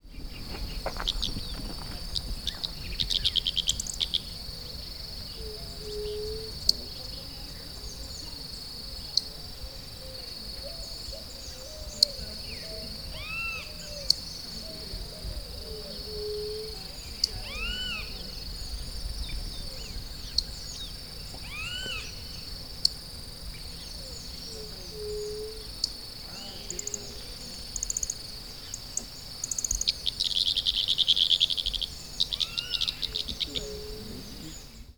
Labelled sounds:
Fork-tailed Flycatcher (Tyrannus savana)
- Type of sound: call, song
- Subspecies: savana
- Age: adult
- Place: Estrada do Sobradão, Rio Claro, São Paulo, Brazil
- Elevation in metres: 550
- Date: 2019-09-29 08:00